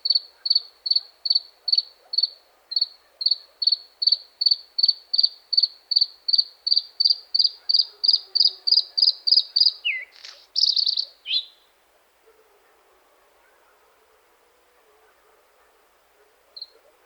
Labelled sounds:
Bluethroat (Luscinia svecica)
- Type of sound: song